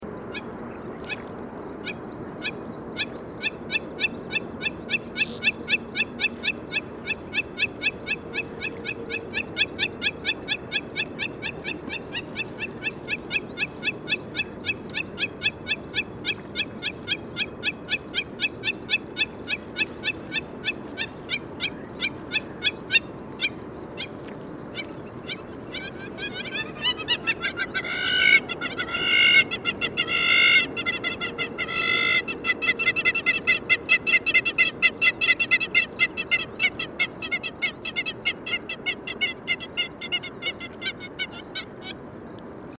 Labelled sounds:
Hamerkop (Scopus umbretta)
- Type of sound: call
- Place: Outstanding station wagons (near Abha), Abha, Aseer Province, Saudi Arabia
- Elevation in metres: 2300
- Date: 2022-08-17 08:00